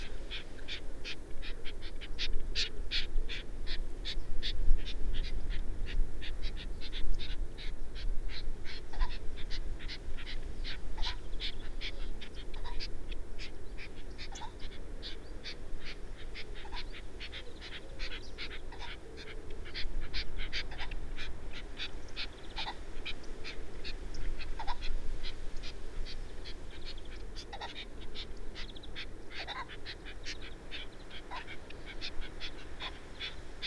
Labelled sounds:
Red-legged Partridge (Alectoris rufa)
- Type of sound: call
- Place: Ryedale District (near East Lutton), North Yorkshire, England, United Kingdom
- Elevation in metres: 90
- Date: 2013-09-22 07:18
- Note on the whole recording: Red-legged partridge call ... not filtered ... parabolic